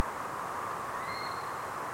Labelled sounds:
Little Grebe (Tachybaptus ruficollis)
- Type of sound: flight call
- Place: Maarn, Utrechtse Heuvelrug, Utrecht, Netherlands
- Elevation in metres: 10
- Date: 2018-04-08 22:00